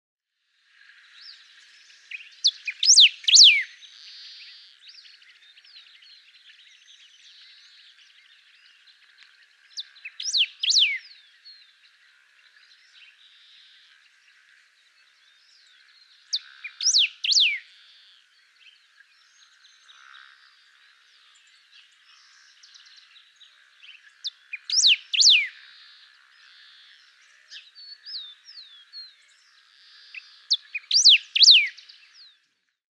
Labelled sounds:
Golden-billed Saltator (Saltator aurantiirostris)
- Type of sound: song
- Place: North of Cafayate, Salta, Argentina
- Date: 2013-10-14 10:00